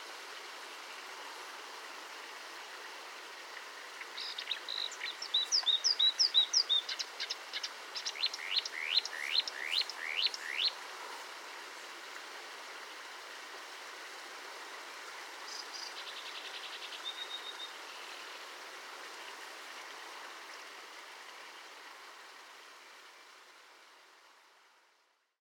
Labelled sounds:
Marsh Warbler (Acrocephalus palustris)